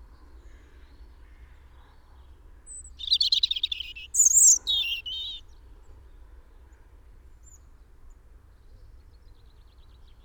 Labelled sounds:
European Robin (Erithacus rubecula)
- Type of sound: song